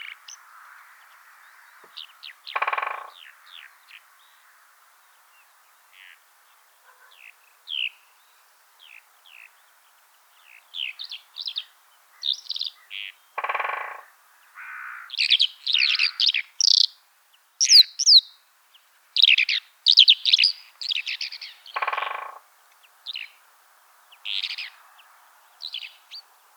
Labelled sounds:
Eurasian Skylark (Alauda arvensis)